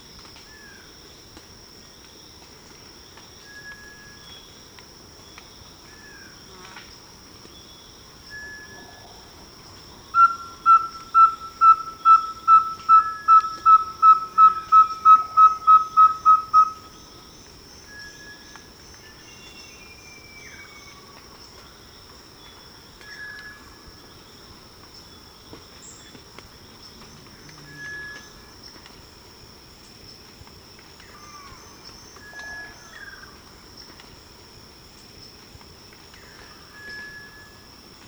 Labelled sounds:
Rusty-belted Tapaculo (Liosceles thoracicus)
- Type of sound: song